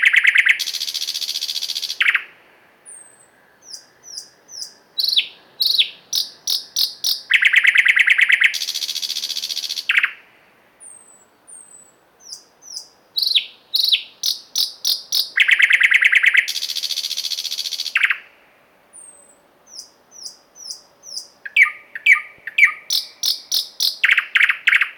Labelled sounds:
Thrush Nightingale (Luscinia luscinia)
- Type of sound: song